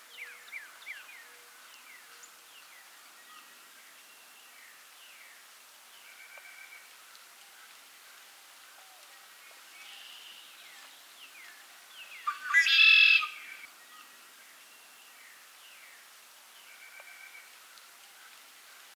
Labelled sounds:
Red-winged Blackbird (Agelaius phoeniceus)
- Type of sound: song